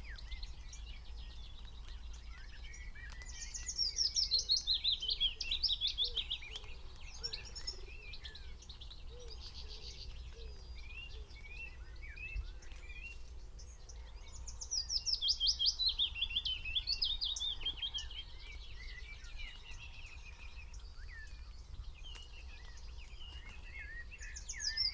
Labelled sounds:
Willow Warbler (Phylloscopus trochilus)
- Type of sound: song